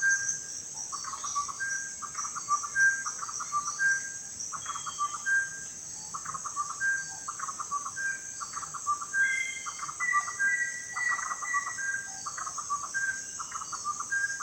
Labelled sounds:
Song Wren (Cyphorhinus phaeocephalus)